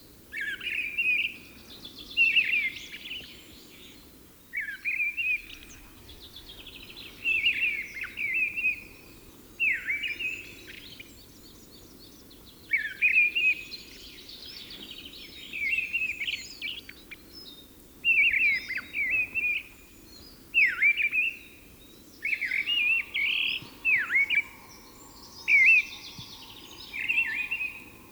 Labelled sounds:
Mistle Thrush (Turdus viscivorus)
- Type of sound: song